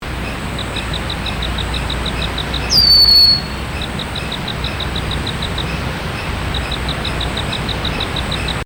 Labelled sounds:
Blue Whistling Thrush (Myophonus caeruleus)
- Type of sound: call
- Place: Mt Slamat, Java, Indonesia
- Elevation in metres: 675
- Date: 1995-06-28 12:01